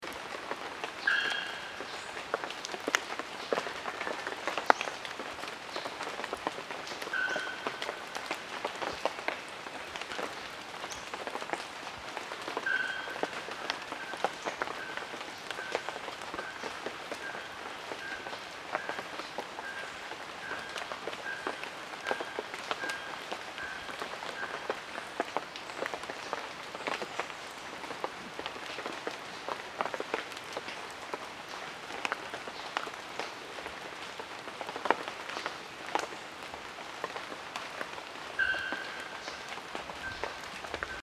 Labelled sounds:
Bare-throated Bellbird (Procnias nudicollis)
- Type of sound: song
- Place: Joinville, Santa Catarina, Brazil
- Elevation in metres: 180
- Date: 2021-08-30 07:00